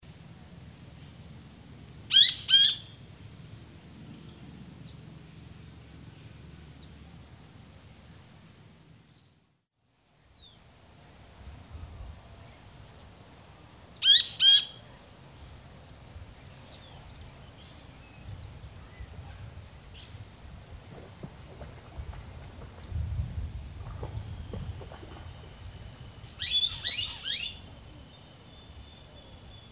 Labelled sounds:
Scimitar-billed Woodcreeper (Drymornis bridgesii)
- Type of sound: call
- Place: Córdoba: Embalse, Argentina
- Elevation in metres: 537
- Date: 2015-02-04 15:11
- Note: Park with exotic trees (eucalyptus, conifers). During my 6 days of visit the species, common here, was heard throughout day, but never at dawn or dusk